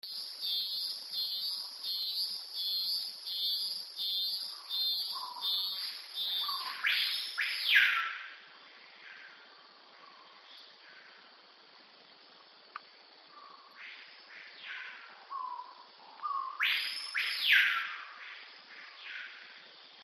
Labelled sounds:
Screaming Piha (Lipaugus vociferans)
- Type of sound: song
- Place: Parque Estadual do Conduru, Uruçuca-BA, Brazil
- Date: 2009-02-10 10:00